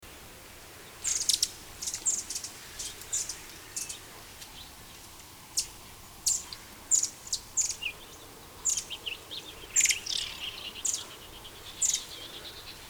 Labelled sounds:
Beautiful Sheartail (Calothorax pulcher)
- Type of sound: call
- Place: Oaxaca, El Yagul Ruins, Mexico
- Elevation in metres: 1700
- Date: 2013-04-02 17:30